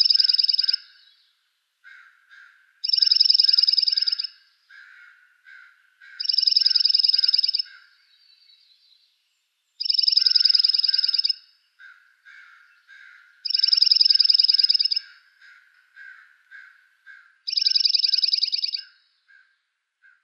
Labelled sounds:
Dark-eyed Junco (Junco hyemalis)
- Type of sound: song